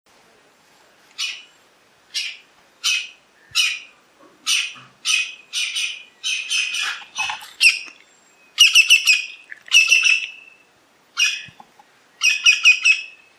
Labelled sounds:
Campo Flicker (Colaptes campestris)
- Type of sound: song
- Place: Santa Rita do Novo Destino, Goiás, Chácara Jayrson, Brazil
- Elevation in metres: 500
- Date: 2018-06-30 17:50